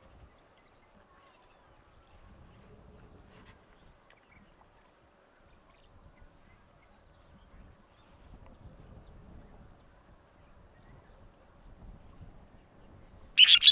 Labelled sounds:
Taita Fiscal (Lanius dorsalis)
- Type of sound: song